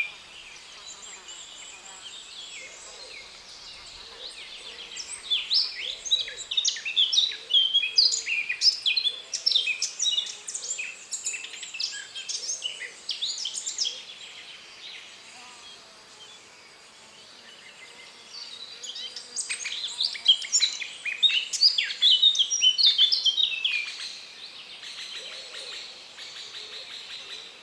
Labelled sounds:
Eurasian Blackcap (Sylvia atricapilla)
- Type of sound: song